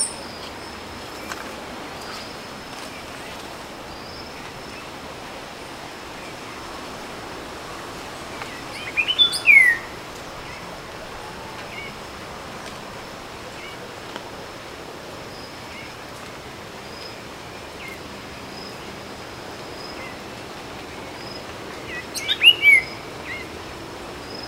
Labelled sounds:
Cinnamon-bellied Saltator (Saltator grandis)